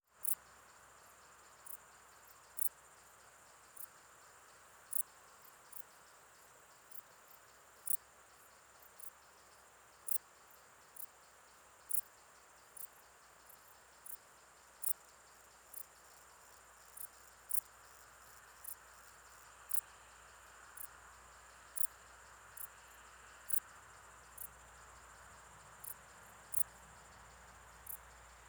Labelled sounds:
Dark Bush-cricket (Pholidoptera griseoaptera)
- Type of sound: calling song
- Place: Bagnères-de-Luchon, Haute-Garonne, Occitanie, France
- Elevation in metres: 1000
- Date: 2023-08-06 17:35